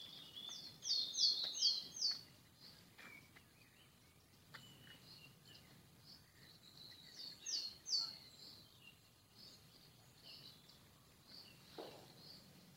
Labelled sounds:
Willow Tit (Poecile montanus)
- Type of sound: call